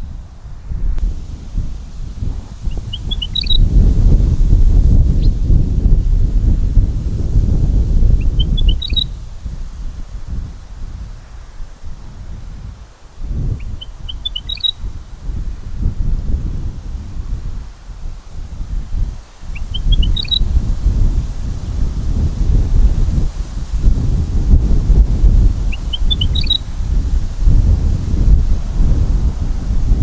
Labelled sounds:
Large-billed Lark (Galerida magnirostris)